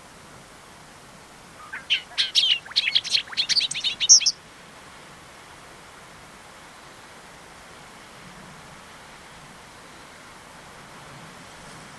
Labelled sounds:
Bobolink (Dolichonyx oryzivorus)
- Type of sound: song